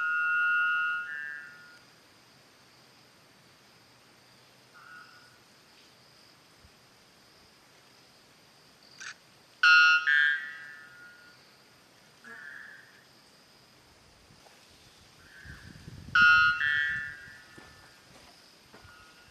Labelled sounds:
White Bellbird (Procnias albus)
- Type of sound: song